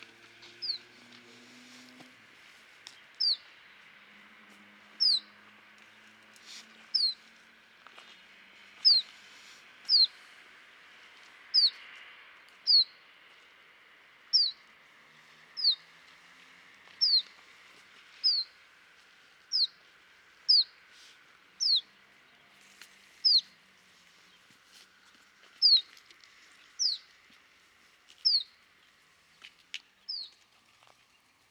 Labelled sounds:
Iberian Chiffchaff (Phylloscopus ibericus)
- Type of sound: call
- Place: Arrondissement de Montpellier (near Sète), Hérault, Occitanie, France
- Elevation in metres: 50
- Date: 2023-04-23 08:00